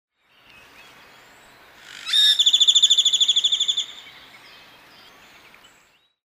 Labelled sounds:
Great-tailed Grackle (Quiscalus mexicanus)
- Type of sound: flight call
- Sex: male
- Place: Encanto Park (near Phoenix), Maricopa County, Arizona, United States
- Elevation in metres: 340
- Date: 2017-02-13 09:52